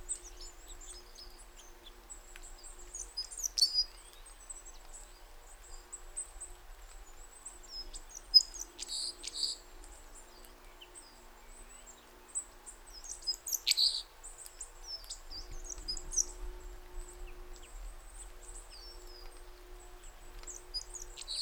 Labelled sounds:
Red Crossbill (Loxia curvirostra)
- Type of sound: song